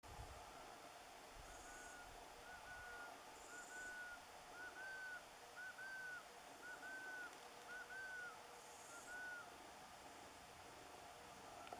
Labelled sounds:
Golden-headed Quetzal (Pharomachrus auriceps)
- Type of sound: song
- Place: Murillo, Tolima, Colombia
- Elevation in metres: 2800
- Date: 2014-05-23 15:00